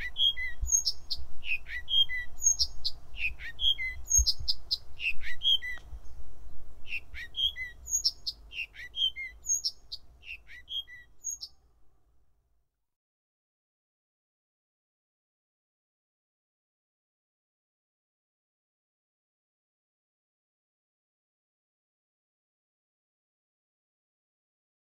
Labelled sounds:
Blyth's Reed Warbler (Acrocephalus dumetorum)